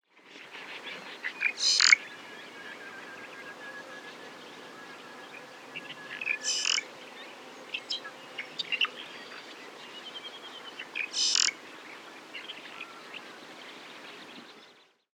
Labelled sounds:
Brown Songlark (Cincloramphus cruralis)
- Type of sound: song
- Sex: male
- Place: Paroo Darling National Park, New South Wales, Australia
- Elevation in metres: 120
- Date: 2020-09-02 08:30